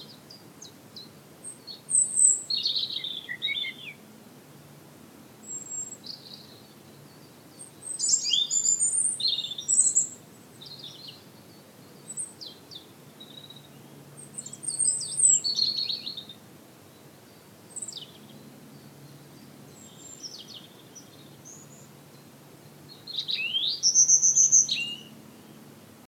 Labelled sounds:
European Robin (Erithacus rubecula)